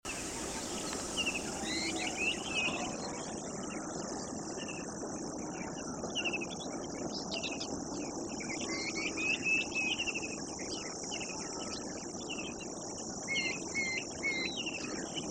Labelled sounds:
Common Woodshrike (Tephrodornis pondicerianus)
- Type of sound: call
- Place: Lonavala, Pune, Maharashtra, India
- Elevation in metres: 650
- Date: 2012-02-12 13:12
- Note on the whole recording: Sound is extracted from handy-cam. Bird calling from Acacia tree canopy. Behavior : Group interaction